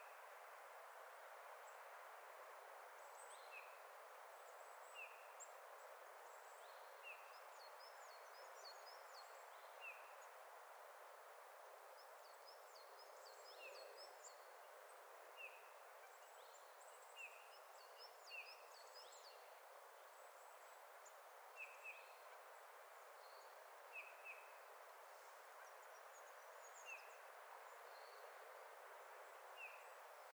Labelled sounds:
Eurasian Bullfinch (Pyrrhula pyrrhula)
- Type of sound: call